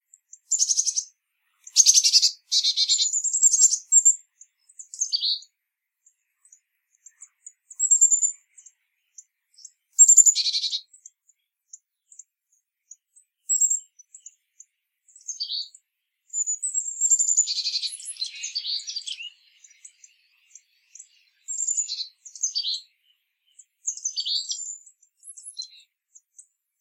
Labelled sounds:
Carolina Chickadee (Poecile carolinensis)
- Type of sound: call
- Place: Balcones District Park, Austin, Travis, Texas, United States
- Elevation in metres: 200
- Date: 2013-02-16 10:30
- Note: 4 or 6 individuals were interacting, chasing; sometimes it seemed as if all were interacting, other times it seemed as if there were 2 or 3 distinct pairs interacting; it did not seem antagonistic in any way, they were not foraging